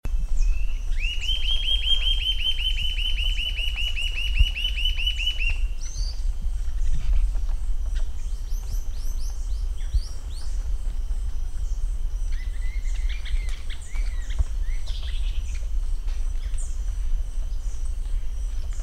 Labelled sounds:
Sibilant Sirystes (Sirystes sibilator)
- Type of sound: song
- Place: Marliéria, Marliéria, Minas Gerais, Brazil
- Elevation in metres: 550
- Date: 2015-07-31 13:00